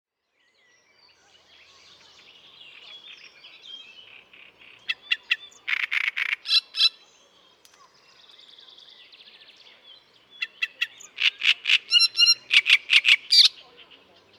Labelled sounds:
Great Reed Warbler (Acrocephalus arundinaceus)
- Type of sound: song
- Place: Bialowieza, Poland
- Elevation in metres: 170
- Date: 2016-05-08 14:09